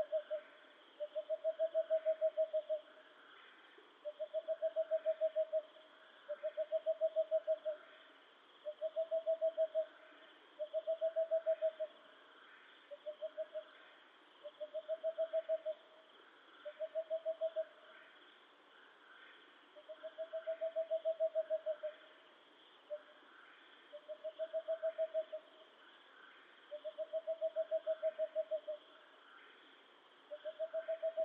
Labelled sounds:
Whiskered Screech Owl (Megascops trichopsis)
- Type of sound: song